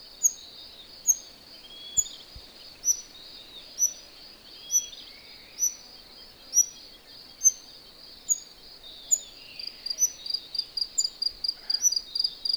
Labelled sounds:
Blue-throated Mountaingem (Lampornis clemenciae)
- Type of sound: song